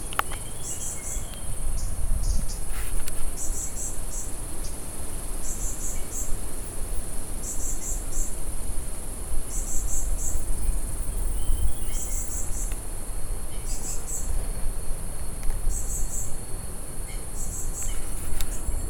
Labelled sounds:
Maroon-naped Sunbird (Aethopyga guimarasensis)
- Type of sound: call
- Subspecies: guimarasensis
- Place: Sibaliw Research Station Panay, Philippines
- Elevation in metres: 800
- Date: 2017-03-18 09:30